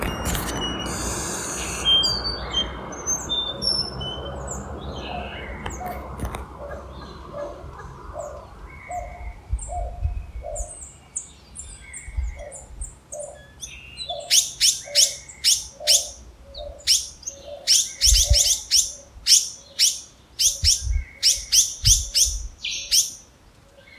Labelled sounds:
Dark-backed Weaver (Ploceus bicolor)
- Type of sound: call, song
- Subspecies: bicolor
- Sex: female, male
- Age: adult
- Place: Ray Nkonyeni Local Municipality, Ugu District Municipality, KwaZulu-Natal, South Africa
- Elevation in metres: 220
- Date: 2020-10-17 09:40